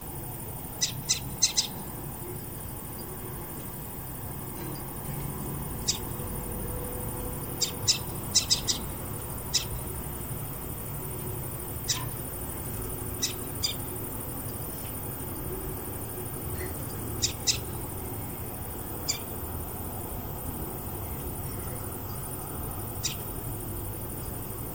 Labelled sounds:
Little Owl (Athene noctua)
- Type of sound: alarm call
- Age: adult
- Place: Valdagno, Provincia di Vicenza, Veneto, Italy
- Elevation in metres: 260
- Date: 2020-07-29 22:30
- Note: Alarm call, most probably at the sight of a cat. There were the juveniles nearby